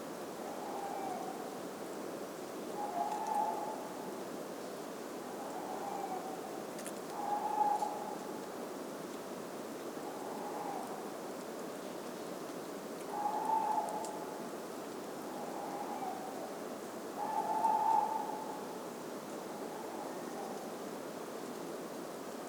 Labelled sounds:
Tawny Owl (Strix aluco)
- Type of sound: song